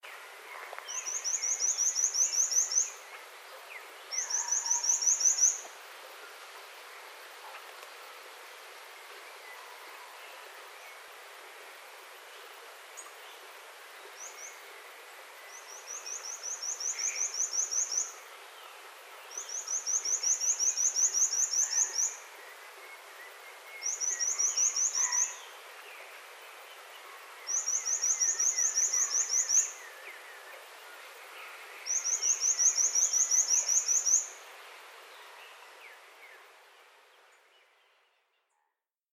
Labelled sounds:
Fawn-breasted Tanager (Pipraeidea melanonota)
- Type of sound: song
- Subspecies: melanonota
- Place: Itatiaia National Park - Agulhas Negras road, Brazil
- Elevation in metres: 2100
- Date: 2016-09-17 16:30